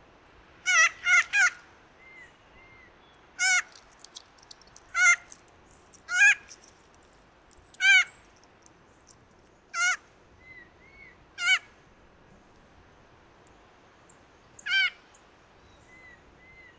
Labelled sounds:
Green Rosella (Platycercus caledonicus)
- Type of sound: call